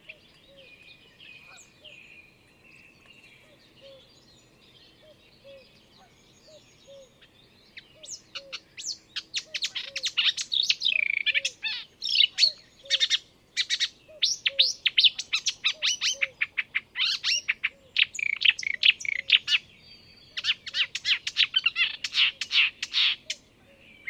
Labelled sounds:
Marsh Warbler (Acrocephalus palustris)
- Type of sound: song